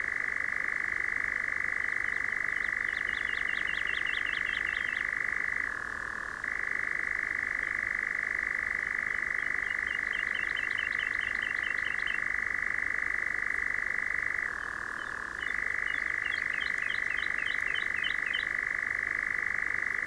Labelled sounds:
European Nightjar (Caprimulgus europaeus)
- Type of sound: song